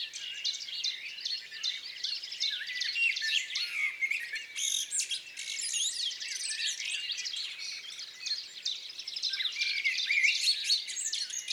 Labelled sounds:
Common Blackbird (Turdus merula)
- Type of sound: song